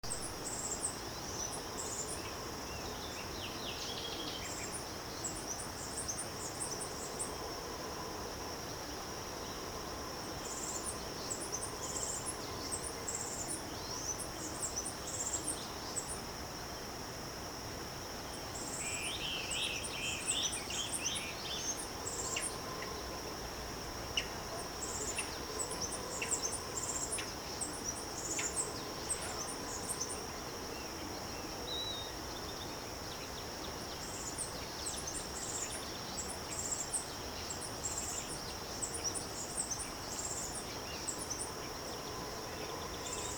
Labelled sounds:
Steely-vented Hummingbird (Saucerottia saucerottei)
- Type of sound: canto?
- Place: Jericó, Antioquia, Colombia
- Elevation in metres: 1500
- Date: 2012-01-12 08:00